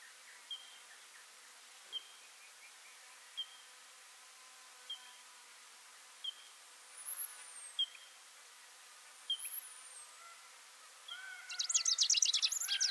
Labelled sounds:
Rufous-crowned Sparrow (Aimophila ruficeps)
- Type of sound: song